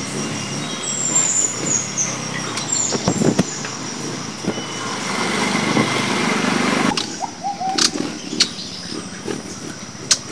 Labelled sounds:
Rufous-tailed Hummingbird (Amazilia tzacatl)
- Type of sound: call